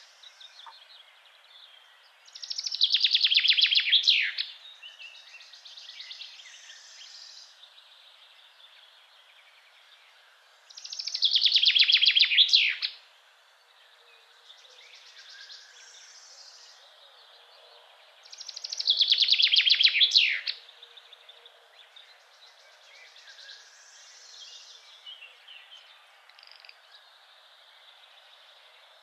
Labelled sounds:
Common Chaffinch (Fringilla coelebs)
- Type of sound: song